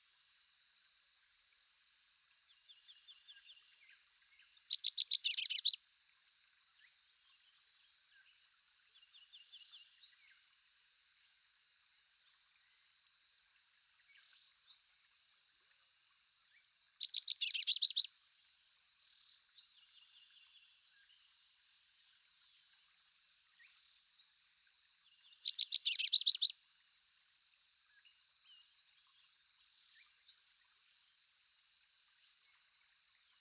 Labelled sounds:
Oaxaca Sparrow (Aimophila notosticta)
- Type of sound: song